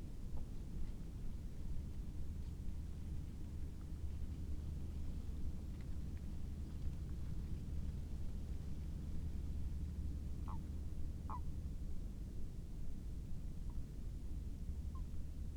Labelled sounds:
Common Toad (Bufo bufo)
- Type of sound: advertisement call